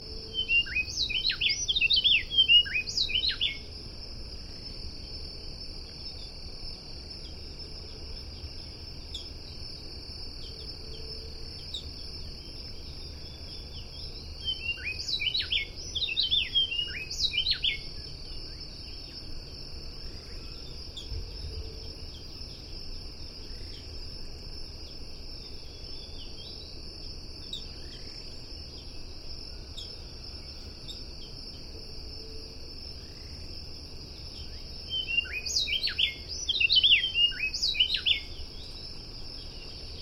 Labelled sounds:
Spot-breasted Wren (Pheugopedius maculipectus)
- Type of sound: song
- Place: Cerro San Juan, Ixtaczoquitlan Veracruz., Mexico
- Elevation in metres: 1000
- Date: 2015-07-18 09:00
- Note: song and duet